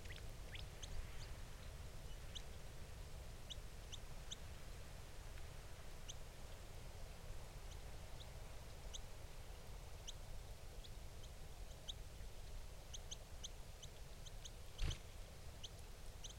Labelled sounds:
Red Crossbill (Loxia curvirostra)